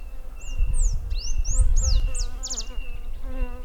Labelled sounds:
Ringed Warbling Finch (Microspingus torquatus)
- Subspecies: pectoralis
- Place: PN Medanos del Chaco, Dep Boqueron, Paraguay
- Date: 2009-10-16 16:00
- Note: potential split